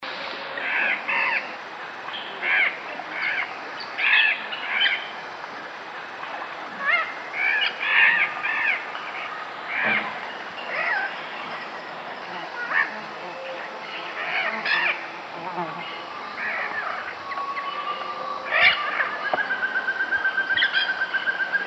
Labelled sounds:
Blue-headed Macaw (Primolius couloni)
- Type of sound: call
- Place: Rio Cuchichá, Parque Estadual Chandless, Manoel Urbano, Acre, Brazil
- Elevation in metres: 200
- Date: 2008-02-24 15:35
- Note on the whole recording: DCB 610-10